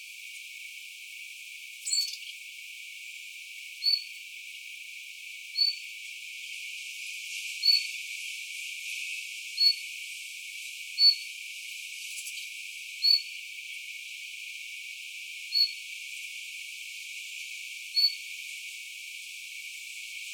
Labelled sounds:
Thrush Nightingale (Luscinia luscinia)
- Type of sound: alarm call